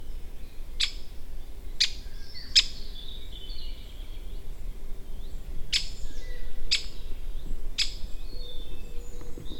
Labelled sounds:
Great Spotted Woodpecker (Dendrocopos major)
- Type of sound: call
- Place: Hensies, Hainaut, Wallonie, Belgium
- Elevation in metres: 30
- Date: 2020-06-03 10:00